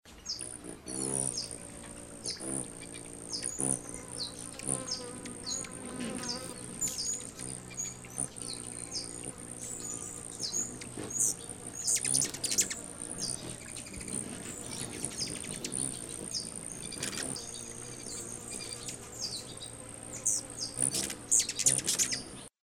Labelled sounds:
Rufous Hummingbird (Selasphorus rufus)
- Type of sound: call, interaction calls, wing whine
- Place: United States Portal, Arizona, United States
- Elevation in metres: 1400
- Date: 2009-08-03 18:17